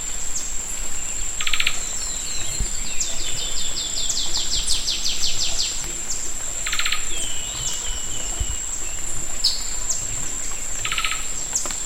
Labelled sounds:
Bay Wren (Cantorchilus nigricapillus)
- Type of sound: song type